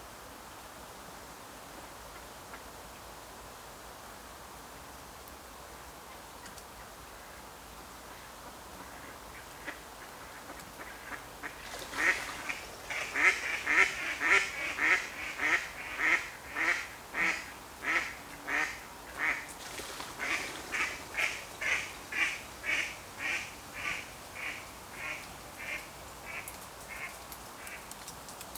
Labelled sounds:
Mallard (Anas platyrhynchos)
- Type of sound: call